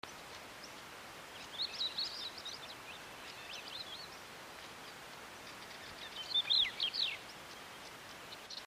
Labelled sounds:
Thekla's Lark (Galerida theklae)
- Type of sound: call
- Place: ruta del agua, guillena, sevilla, andalucía, Spain
- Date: 2015-09-14
- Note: El ecosistema consiste en un sendero cerca de un río que desemboca en un pantano, en uno de los tramos hay una vía de tren avandonada con un túnel que atraviesa una montaña. El suelo es naturalmente escarpado y la vegetación consiste en un bosque de quercíneas y pinos con un espeso sustrato de matorral